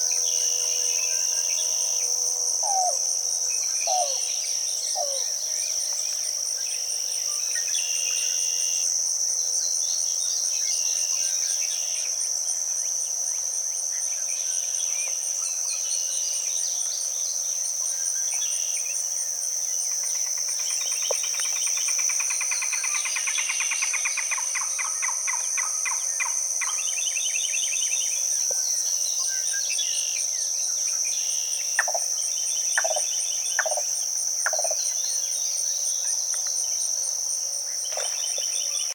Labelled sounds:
Yellow-billed Cuckoo (Coccyzus americanus)